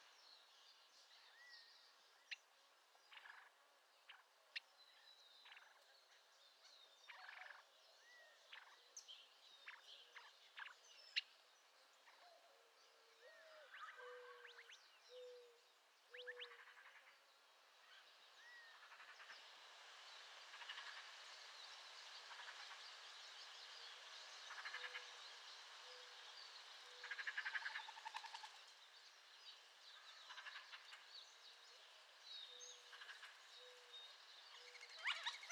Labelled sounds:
Curve-billed Thrasher (Toxostoma curvirostre)
- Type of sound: begging call